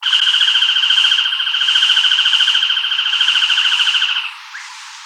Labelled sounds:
Chusquea Tapaculo (Scytalopus parkeri)
- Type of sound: song
- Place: Cajanuma, Parque Nacional Podocarpus, Loja., Ecuador
- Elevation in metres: 2800
- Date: 1998-03-30 10:00